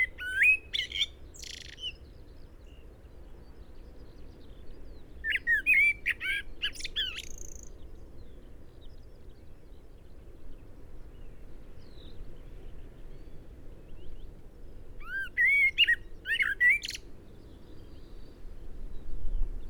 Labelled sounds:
Common Blackbird (Turdus merula)
- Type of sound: song